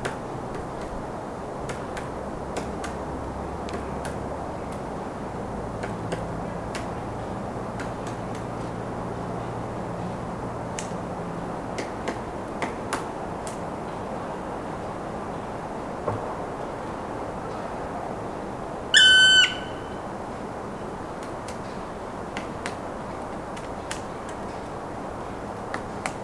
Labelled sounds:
Black Woodpecker (Dryocopus martius)
- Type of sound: call